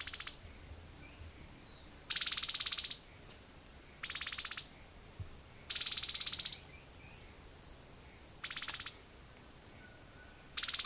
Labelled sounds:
Grey-bellied Antbird (Ammonastes pelzelni)
- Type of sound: song